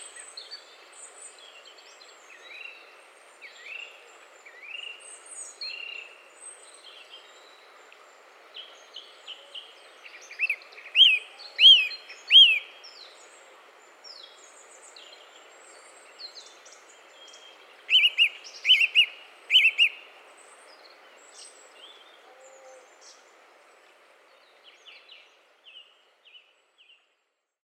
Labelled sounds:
Song Thrush (Turdus philomelos)
- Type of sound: song